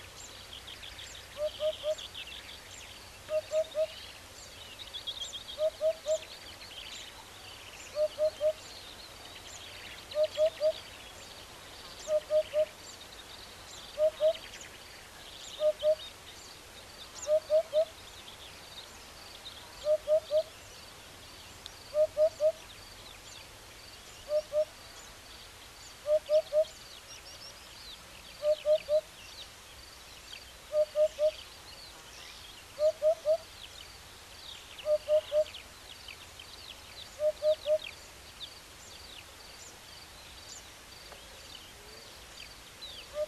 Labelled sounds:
Eurasian Hoopoe (Upupa epops)
- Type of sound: song